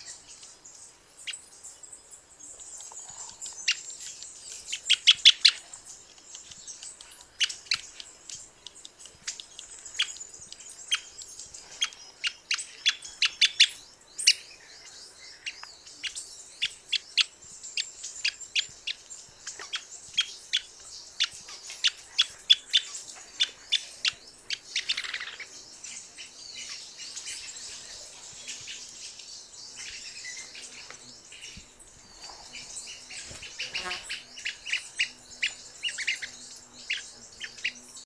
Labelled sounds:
Bar-bellied Woodpecker (Veniliornis nigriceps)
- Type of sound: call